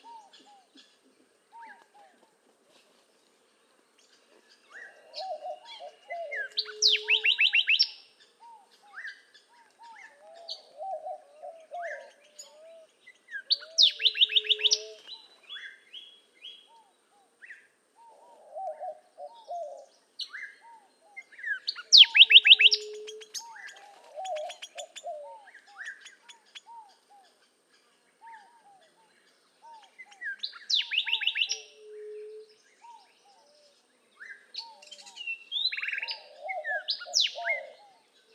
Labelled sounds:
Sinaloa Wren (Thryophilus sinaloa)
- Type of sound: song